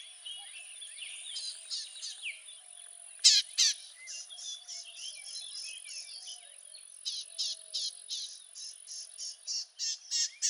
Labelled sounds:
Bell's Vireo (Vireo bellii)
- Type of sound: scold